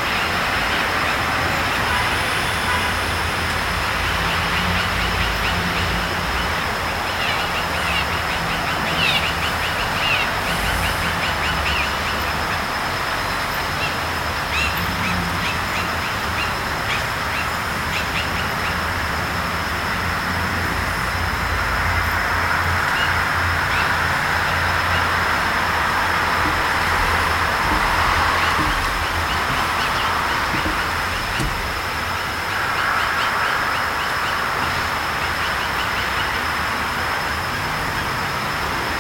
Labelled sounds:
Blue Jay (Cyanocitta cristata)
- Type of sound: call